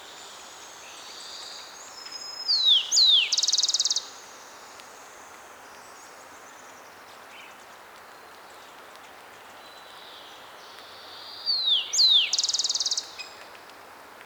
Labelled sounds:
Rufous-collared Sparrow (Zonotrichia capensis)
- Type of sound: song